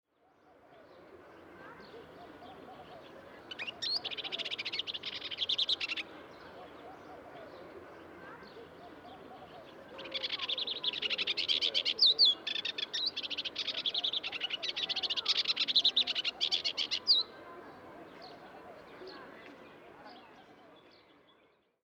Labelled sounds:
Sykes's Warbler (Iduna rama)
- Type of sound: song
- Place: Shiraz, Fars Province, Iran
- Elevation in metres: 1600
- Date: 2017-04-06 16:36